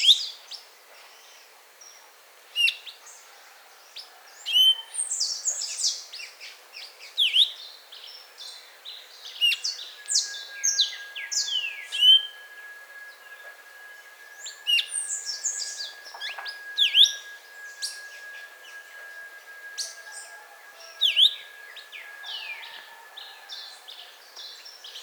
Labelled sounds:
Thick-billed Euphonia (Euphonia laniirostris)
- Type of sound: call